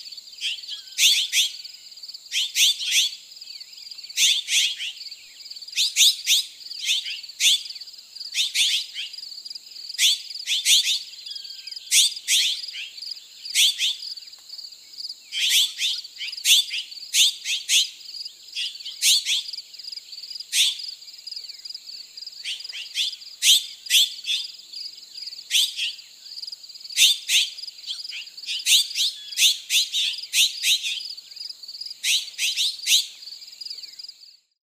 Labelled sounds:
Mexican Jay (Aphelocoma wollweberi)
- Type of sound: call